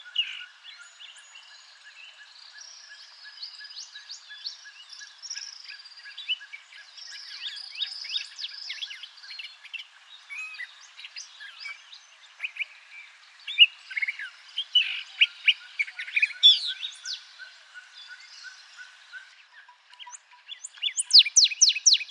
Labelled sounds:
Curve-billed Thrasher (Toxostoma curvirostre)
- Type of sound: song